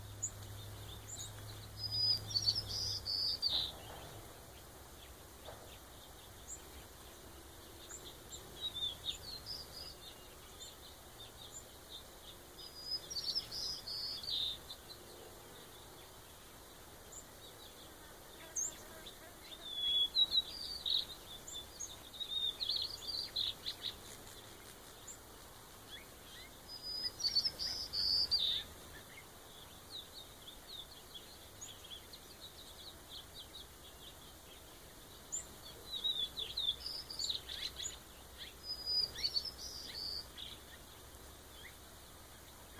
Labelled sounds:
White-crowned Sparrow (Zonotrichia leucophrys)
- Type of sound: song
- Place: Silver City, Grant County, New Mexico, United States
- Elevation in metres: 1800
- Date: 2015-09-29 11:30
- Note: Recording amplified. Two WCSP singing, almost sounding as if one was teaching the other to sing